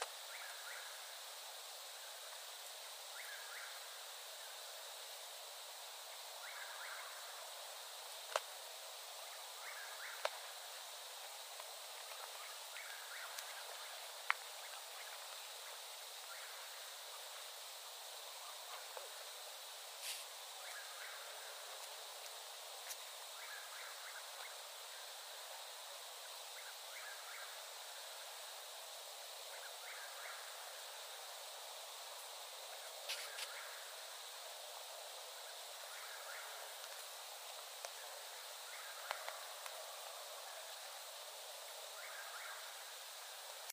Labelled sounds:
Chuck-will's-widow (Antrostomus carolinensis)
- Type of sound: song
- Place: N Tara Rd., United States
- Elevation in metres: 10
- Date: 2016-06-29 21:30
- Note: Multiple birds singing in the distance. Filtered and amplified